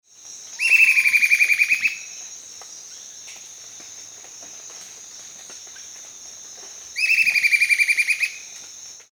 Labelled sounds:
Red-billed Scythebill (Campylorhamphus trochilirostris)
- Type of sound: song
- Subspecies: trochilirostris
- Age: adult
- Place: Uruçuca, Uruçuca, Bahia, Brazil
- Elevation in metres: 150
- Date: 2021-01-22 07:00